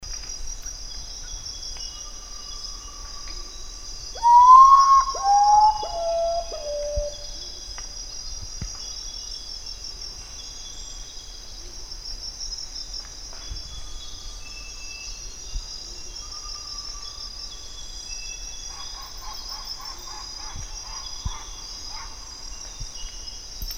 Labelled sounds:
Common Potoo (Nyctibius griseus)
- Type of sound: song
- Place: ZF2 km 34, 80km north of Manaus, Brazil
- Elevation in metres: 110
- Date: 2012-06-05 07:30